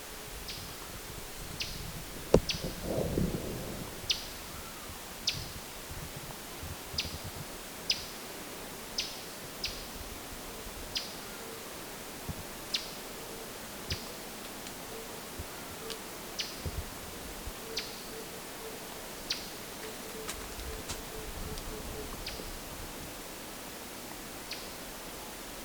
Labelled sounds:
Evergreen Forest Warbler (Bradypterus lopezi)
- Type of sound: call
- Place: Nyamigado camp (and day trips from here), Mafwemiro forest, Mpwapwa, Dodoma Region, Tanzania
- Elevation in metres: 1990
- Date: 2019-06-15 18:21